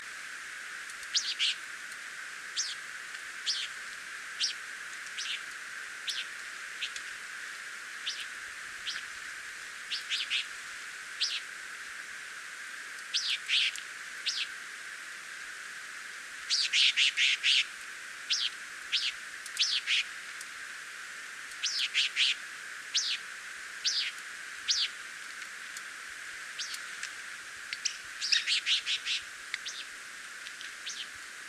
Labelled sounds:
Peruvian Sierra Finch (Phrygilus punensis)
- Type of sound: call
- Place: Llanganuco lake area, Ancash, Peru
- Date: 2008-07-24 06:30
- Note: ID certainty 100%. (Archiv. tape 531 side A track 92 seq. A)